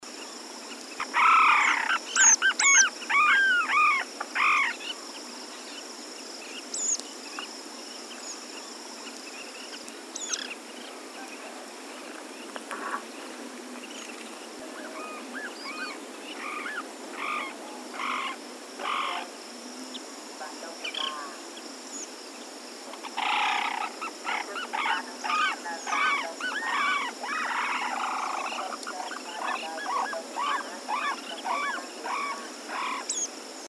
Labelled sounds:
Sarus Crane (Antigone antigone)
- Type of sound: call
- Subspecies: sharpii
- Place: Ang Trapeang Thmaw, Cambodia
- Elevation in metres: 20
- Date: 2013-03-14 07:00
- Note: This track has been filtered because of disturbance [The correct English spelling for this site might be Ang Tropeang Thmor]